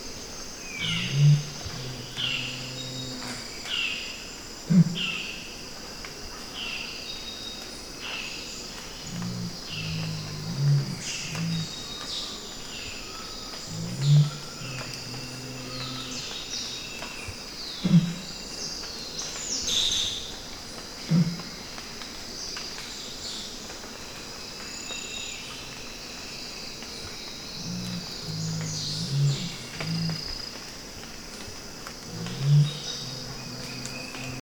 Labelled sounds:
Razor-billed Curassow (Mitu tuberosum)
- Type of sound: song